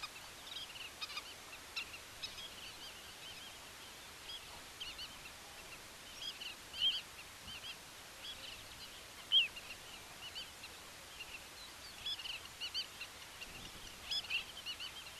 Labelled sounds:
Collared Pratincole (Glareola pratincola)